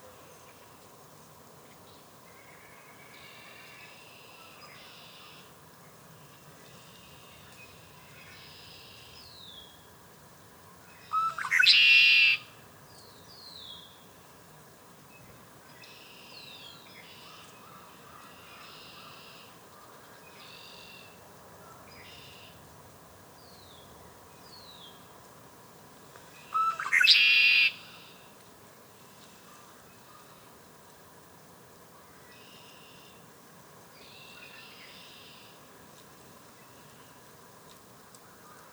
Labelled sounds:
Red-winged Blackbird (Agelaius phoeniceus)
- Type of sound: call